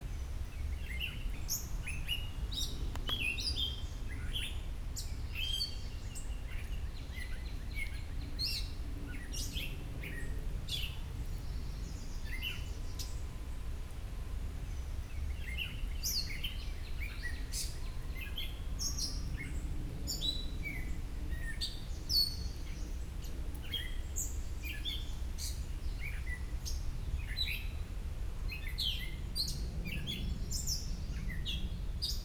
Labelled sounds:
Grey Catbird (Dumetella carolinensis)
- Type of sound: song
- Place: Oyster Bay, Nassau, New York, United States
- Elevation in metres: 10
- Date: 2013-06-28 17:30